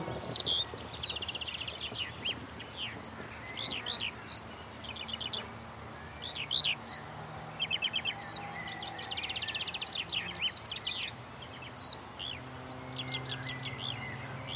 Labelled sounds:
Eurasian Skylark (Alauda arvensis)
- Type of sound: song